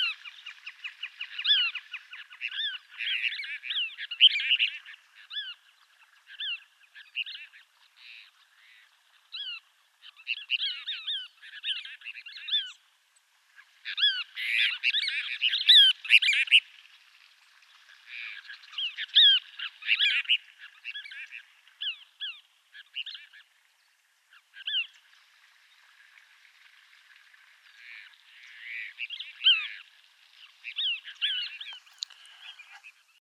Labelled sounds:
Cassin's Kingbird (Tyrannus vociferans)